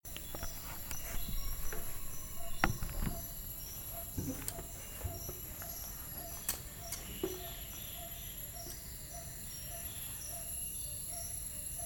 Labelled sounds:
Wallace's Hawk-Eagle (Nisaetus nanus)
- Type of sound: call
- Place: Sepilok Rainforest Discovery Center, Malaysia
- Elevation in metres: 30
- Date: 2018-10-27 08:30